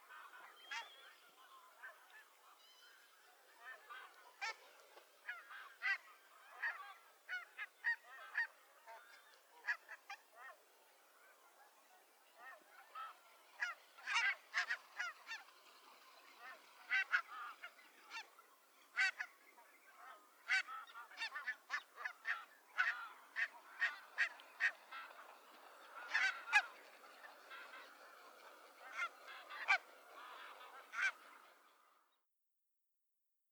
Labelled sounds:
Barnacle Goose (Branta leucopsis)
- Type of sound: call